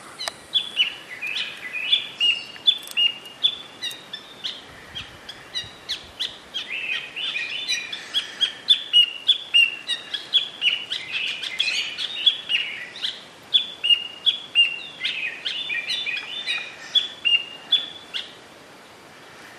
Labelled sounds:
Black Bulbul (Hypsipetes leucocephalus)
- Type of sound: song
- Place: Bardiya, Bheri, Mid-Western Region, Nepal
- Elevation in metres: 380
- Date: 2015-05-17 10:00
- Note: cleaned+amplified